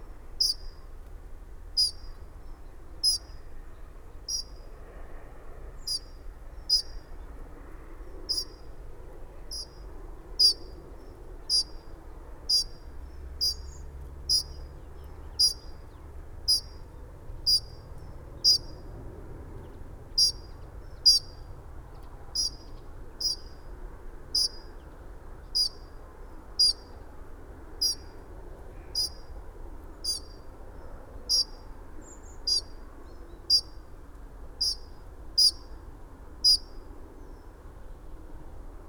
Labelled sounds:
Dunnock (Prunella modularis)
- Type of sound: call